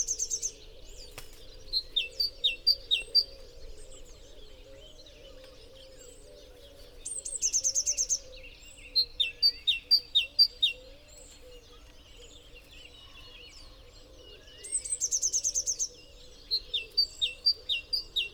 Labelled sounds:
Eurasian Blue Tit (Cyanistes caeruleus)